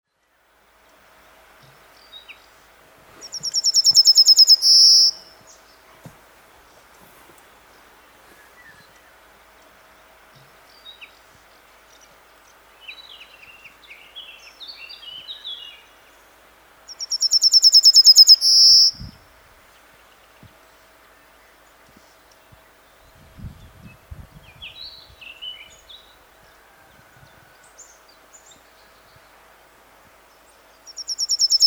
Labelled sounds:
Yellowhammer (Emberiza citrinella)
- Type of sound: song
- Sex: male
- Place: Nemenčinės seniūnija (near Girija), Vilniaus rajono savivaldybė, Vilniaus apskritis, Lithuania
- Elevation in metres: 160
- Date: 2018-07-03 12:24